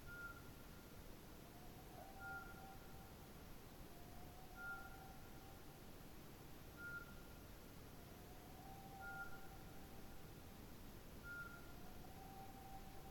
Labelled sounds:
Eurasian Pygmy Owl (Glaucidium passerinum)
- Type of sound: song